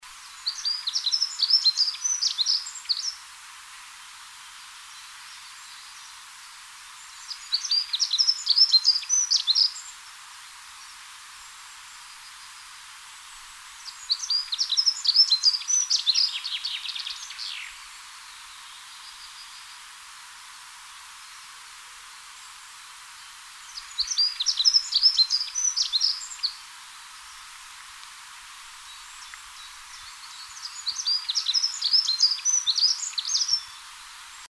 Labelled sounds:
Dunnock (Prunella modularis)
- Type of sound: song
- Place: Meadow Nannhofen, Oberbayern, Bayern, Germany
- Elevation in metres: 550
- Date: 2018-04-11 09:30